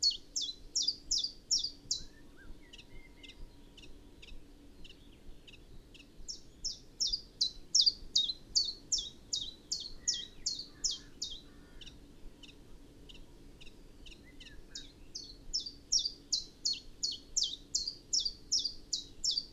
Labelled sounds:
Common Chiffchaff (Phylloscopus collybita)
- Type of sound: song